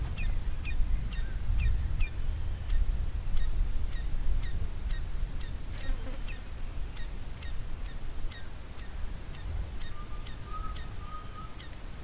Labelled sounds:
Campo Flicker (Colaptes campestris)
- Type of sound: call
- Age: adult
- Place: Fazenda São Miguel, Itajá, Goiás, Brazil
- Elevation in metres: 550
- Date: 2024-01-20 17:47
- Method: in the hand